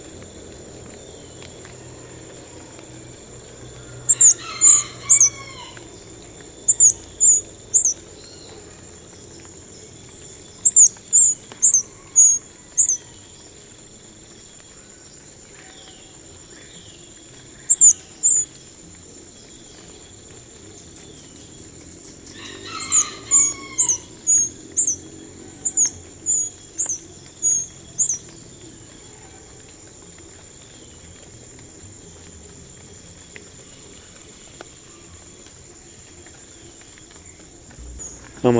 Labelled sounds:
Rufous-tailed Hummingbird (Amazilia tzacatl)
- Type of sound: song